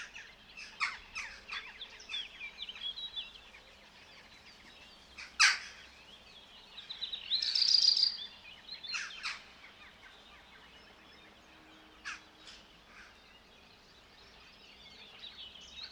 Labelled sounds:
Black Redstart (Phoenicurus ochruros)
- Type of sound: song